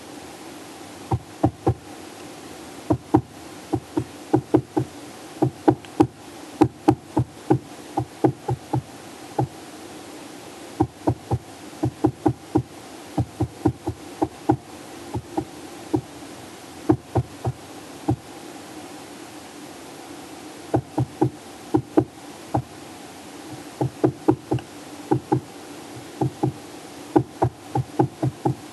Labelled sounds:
Black Woodpecker (Dryocopus martius)
- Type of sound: drumming